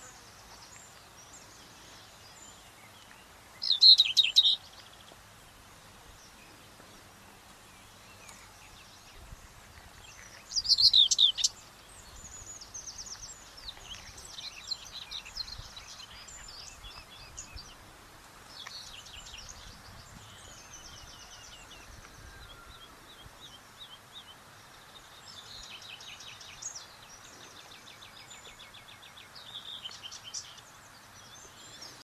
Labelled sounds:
Common Whitethroat (Curruca communis)
- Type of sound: song